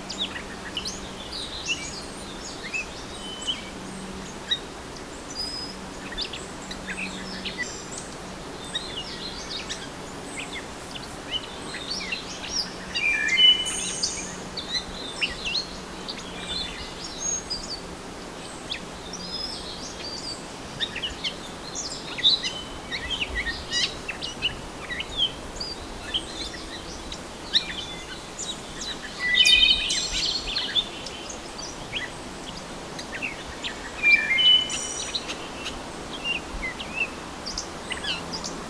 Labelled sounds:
Grey Catbird (Dumetella carolinensis)
- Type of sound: song